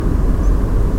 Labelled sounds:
European Robin (Erithacus rubecula)
- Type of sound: nocturnal flight call
- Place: Pinneberg (near Elmshorn), Schleswig-Holstein, Germany
- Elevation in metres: 10
- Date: 2019-08-31 03:00